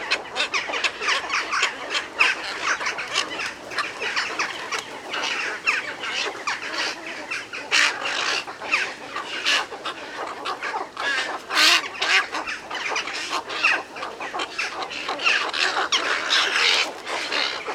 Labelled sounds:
Western Cattle Egret (Bubulcus ibis)